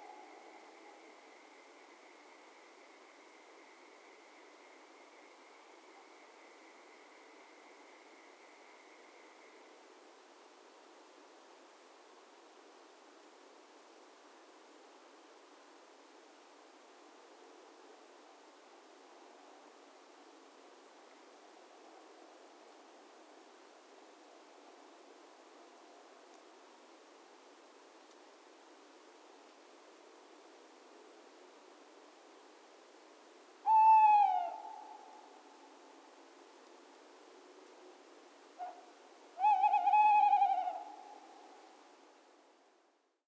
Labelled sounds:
Tawny Owl (Strix aluco)